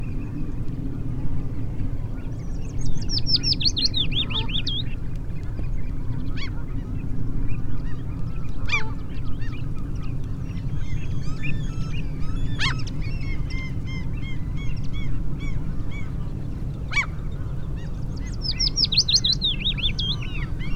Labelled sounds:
Willow Warbler (Phylloscopus trochilus)
- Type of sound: song
- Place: Suffolk Coastal District, Suffolk, England, United Kingdom
- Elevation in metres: 0
- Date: 2010-05-06 06:52